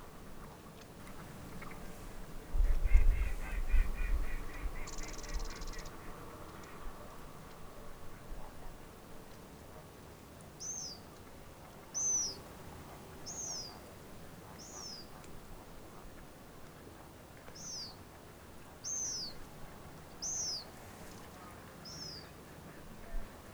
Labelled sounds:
Western Marsh Harrier (Circus aeruginosus)
- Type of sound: call